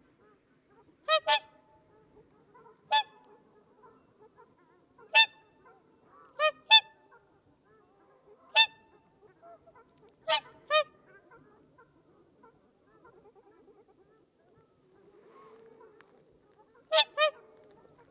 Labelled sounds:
Whooper Swan (Cygnus cygnus)